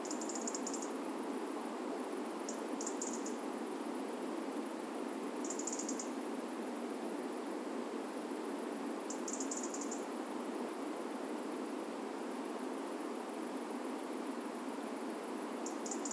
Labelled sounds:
European Robin (Erithacus rubecula)
- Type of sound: call